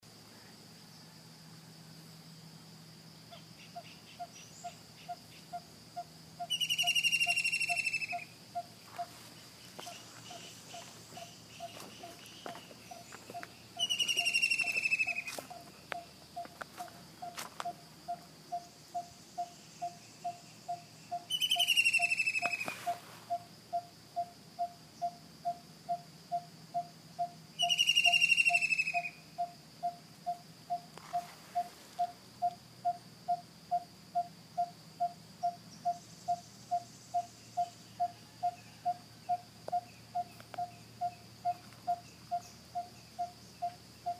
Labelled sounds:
Coppersmith Barbet (Psilopogon haemacephalus)
- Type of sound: song
- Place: Island Yoga Retreat Center, Ko Yao Noi Island, Thailand
- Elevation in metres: 10
- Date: 2016-02-11 08:11
- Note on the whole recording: Extended cut of a barbet in protracted song. Barbet was the target bird. I have a separate recording of the "background" kingfisher. Recorded with iPhone at < 10m range